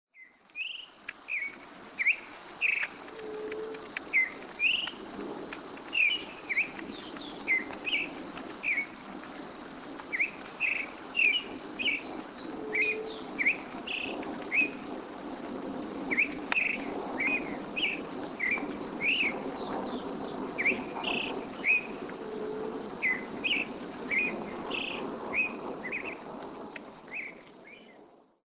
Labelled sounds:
White-tipped Dove (Leptotila verreauxi)
- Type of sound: song
- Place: APA Capivari Monos, São Paulo, SP, Brazil
- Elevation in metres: 760
- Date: 2009-09-10 07:30